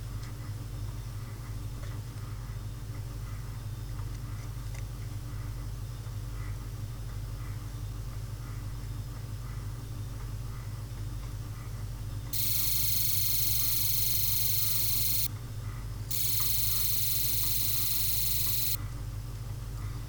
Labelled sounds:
Ferdinand's Bush-cricket (Rhacocleis ferdinandi)
- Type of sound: calling song